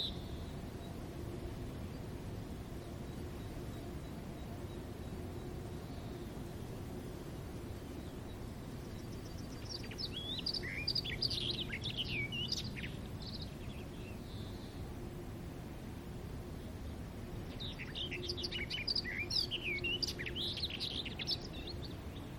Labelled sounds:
Barred Warbler (Curruca nisoria)